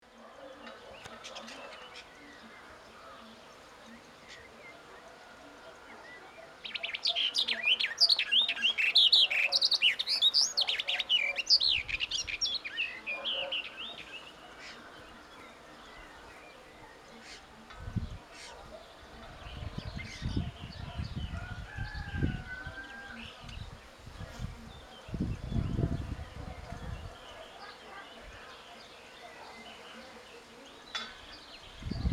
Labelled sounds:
Garden Warbler (Sylvia borin)
- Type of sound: flight call
- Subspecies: borin
- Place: Toky, Pidvolochys'kyi district, Ternopil's'ka oblast, Ukraine
- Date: 2017-05-22 09:46